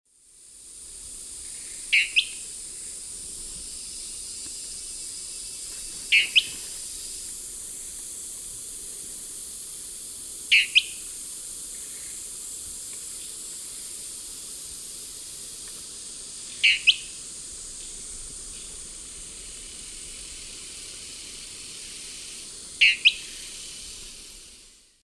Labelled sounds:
Dwarf Tyrant-Manakin (Tyranneutes stolzmanni)
- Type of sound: song
- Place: Orellana: 'Yuturi Lodge', s-bank Río Napo, Ecuador
- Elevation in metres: 220